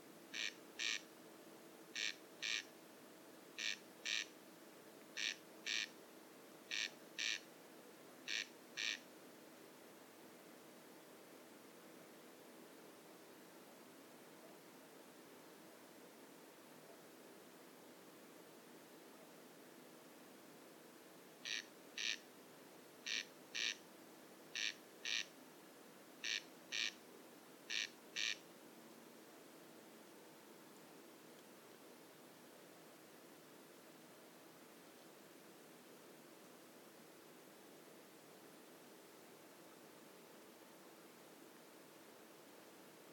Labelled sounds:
Corn Crake (Crex crex)
- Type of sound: song